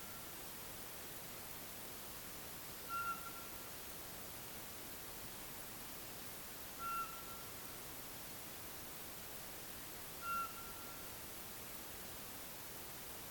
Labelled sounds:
Eurasian Pygmy Owl (Glaucidium passerinum)
- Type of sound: song